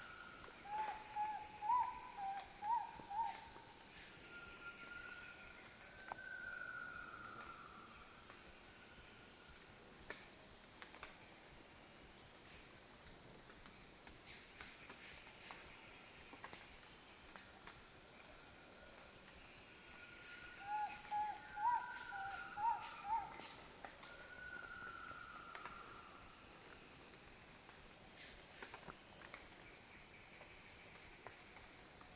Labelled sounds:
Spotted Antpitta (Hylopezus macularius)
- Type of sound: song
- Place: French Guiana Km30, Piste de la Crique Dardanelles, Mana, French Guiana
- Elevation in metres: 78
- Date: 2012-12-15 06:40